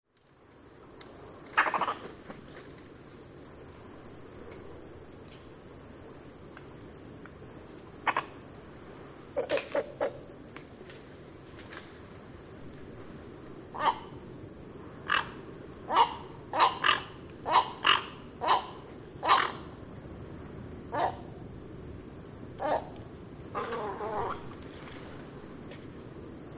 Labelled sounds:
Pacific Reef Heron (Egretta sacra)
- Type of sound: call
- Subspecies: sacra
- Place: Caqalai Island, Fiji
- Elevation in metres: 2
- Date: 2012-06-07 22:09
- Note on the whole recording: Natural vocalisation. Calls at night from roosting tree. Birds not seen when recorded but seen flying into recording location at sunset. Recording equipment: Telinga Pro 7 stereo dat mic, sound devices 702